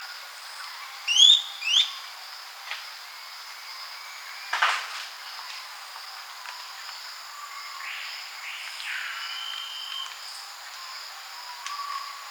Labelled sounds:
Wedge-billed Woodcreeper (Glyphorynchus spirurus)
- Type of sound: call
- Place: Manu Wildlife Center, Rio Madre de Dios, Peru
- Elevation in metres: 250
- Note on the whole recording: bird 8 meters up tree